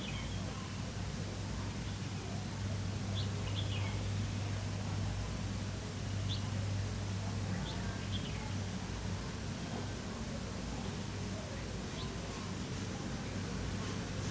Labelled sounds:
Red-whiskered Bulbul (Pycnonotus jocosus)
- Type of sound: call